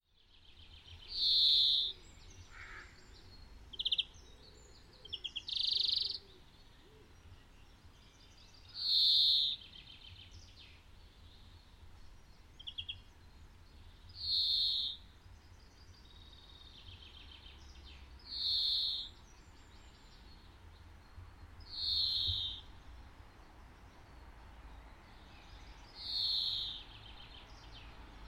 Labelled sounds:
European Greenfinch (Chloris chloris)
- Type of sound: call, song
- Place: Pinneberg (near Elmshorn), Schleswig-Holstein, Germany
- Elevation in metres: 10
- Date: 2013-05-07 09:10